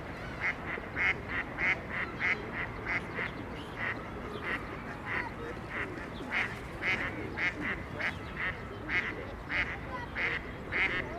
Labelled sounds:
Mallard (Anas platyrhynchos)